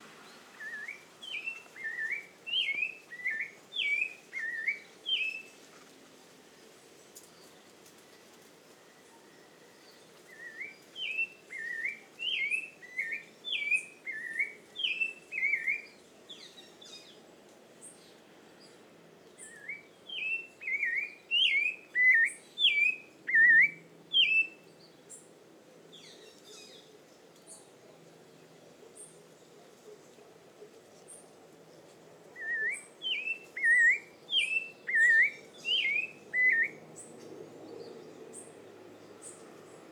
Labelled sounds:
Spectacled Thrush (Turdus nudigenis)
- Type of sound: song
- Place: Castries, St Lucia
- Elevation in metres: 20
- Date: 2005-07-12 12:30